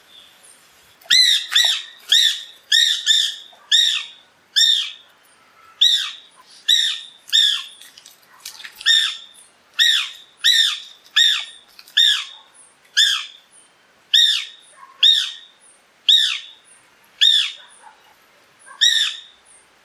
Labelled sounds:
White Woodpecker (Melanerpes candidus)
- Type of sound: alarm call, song
- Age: adult
- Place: Taquaral de Goiás, Taquaral de Goiás, Goiás, Brazil
- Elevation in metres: 750
- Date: 2022-01-27 10:06